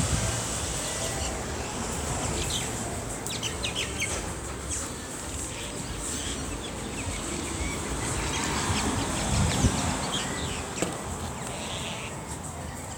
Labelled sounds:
Common Myna (Acridotheres tristis)